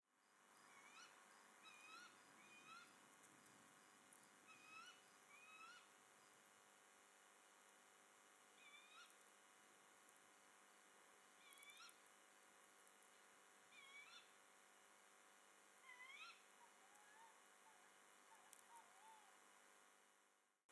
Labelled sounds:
Tawny Owl (Strix aluco)
- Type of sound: call
- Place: El Baix Camp (near Riudecols), Tarragona, Catalunya, Spain
- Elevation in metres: 320
- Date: 2021-09-12 01:30